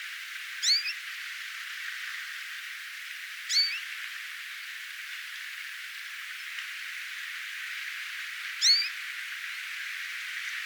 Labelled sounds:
Atlantic Canary (Serinus canaria)
- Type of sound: call
- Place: Ponta da Cruz, Madeira, Portugal
- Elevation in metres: 20
- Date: 2014-07-28 09:01